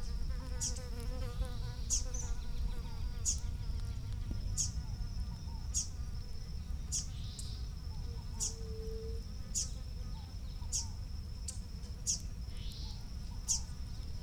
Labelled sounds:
Yellow-bellied Seedeater (Sporophila nigricollis)
- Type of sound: song